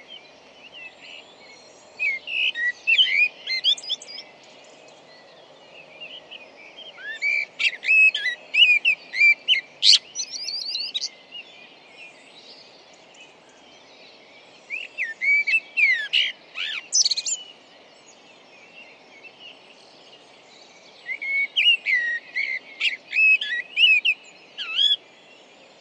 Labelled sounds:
Common Blackbird (Turdus merula)
- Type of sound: song